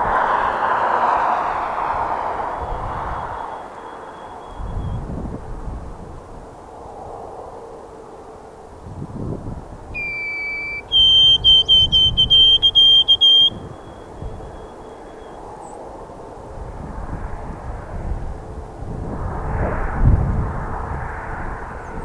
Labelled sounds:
White-throated Sparrow (Zonotrichia albicollis)
- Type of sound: song